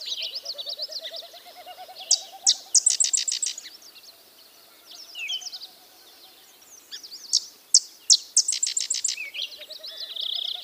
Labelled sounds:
Sedge Wren (Cistothorus stellaris)